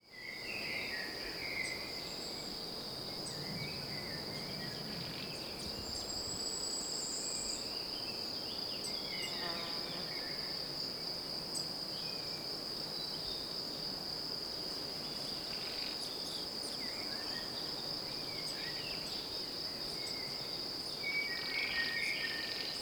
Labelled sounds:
Common Chaffinch (Fringilla coelebs)
- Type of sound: call
- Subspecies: coelebs
- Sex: male
- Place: La Fage-Montivernoux, Lozère, Languedoc-Roussillon Midi-Pyrénées, France
- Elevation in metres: 1200
- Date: 2016-06-05 14:45
- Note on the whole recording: Different types of calls, including a buzzing one (00:28). Same bird as as XC332238